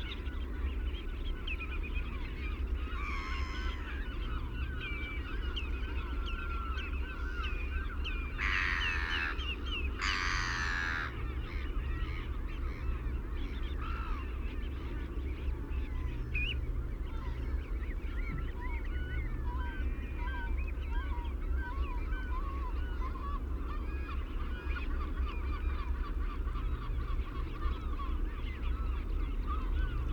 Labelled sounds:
Black-headed Gull (Chroicocephalus ridibundus)